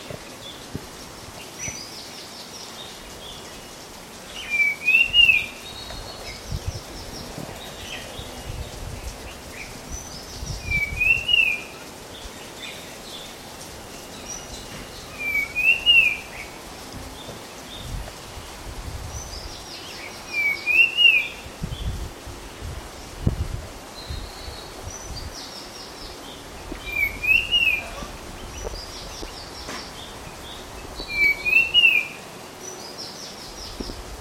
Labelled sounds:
Common Iora (Aegithina tiphia)
- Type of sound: song
- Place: Valvan Dam, Lonavala, India
- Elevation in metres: 600
- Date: 2011-04-15 16:14